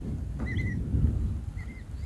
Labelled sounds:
American Golden Plover (Pluvialis dominica)
- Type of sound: flight call
- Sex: male
- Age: adult
- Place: Tacumshin Lake (East End), County Wexford, Ireland
- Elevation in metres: 0
- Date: 2022-06-07 12:00